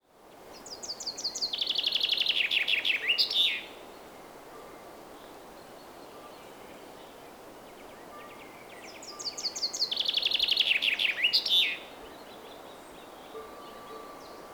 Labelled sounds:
Common Chaffinch (Fringilla coelebs)
- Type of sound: song
- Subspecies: coelebs
- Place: Noalhac, Lozère, Languedoc-Roussillon Midi-Pyrénées, France
- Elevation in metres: 1200
- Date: 2016-06-25 20:00